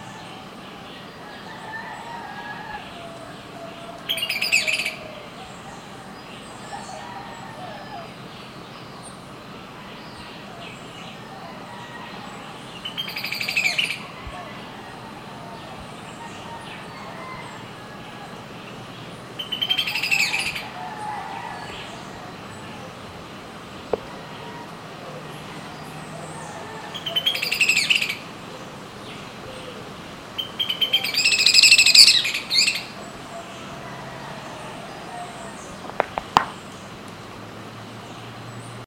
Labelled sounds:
Loggerhead Kingbird (Tyrannus caudifasciatus)
- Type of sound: dawn song